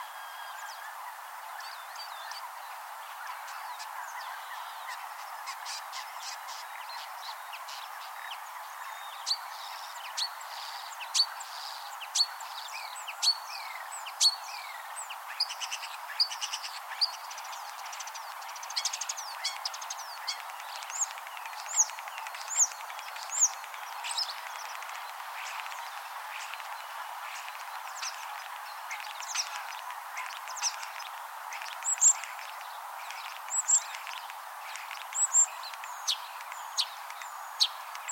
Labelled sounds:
Common Starling (Sturnus vulgaris)
- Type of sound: song